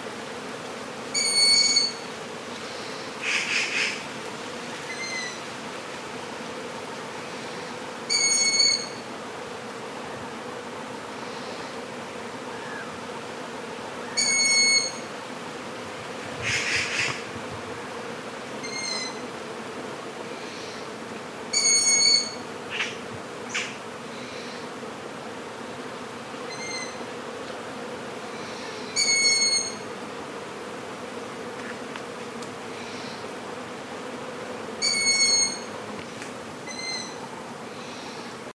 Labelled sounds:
Long-eared Owl (Asio otus)
- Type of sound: call